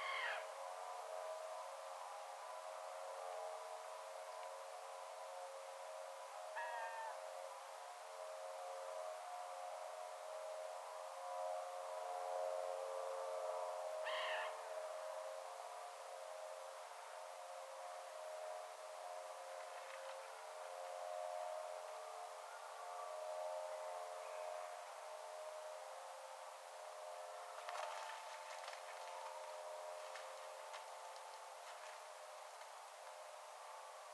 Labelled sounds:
Eurasian Jay (Garrulus glandarius)
- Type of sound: call